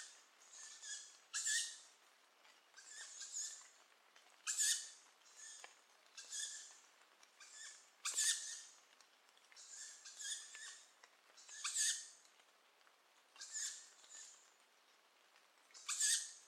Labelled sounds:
Tawny Owl (Strix aluco)
- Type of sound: begging call